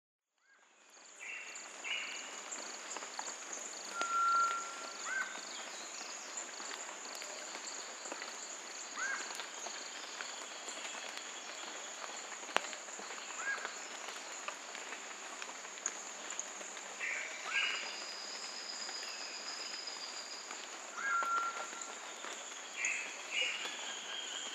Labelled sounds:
Solitary Tinamou (Tinamus solitarius)
- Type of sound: call
- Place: Caraguatatuba, Paraibuna, São Paulo, Brazil
- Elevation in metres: 800
- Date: 2014-11-16 06:00